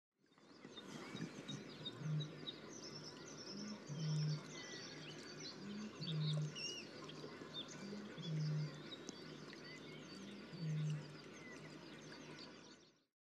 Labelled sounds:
Eurasian Bittern (Botaurus stellaris)
- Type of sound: call
- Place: IVM Preserved country (near Udenhout), Tilburg, Noord-Brabant, Netherlands
- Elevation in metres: 10
- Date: 2020-04-08 06:00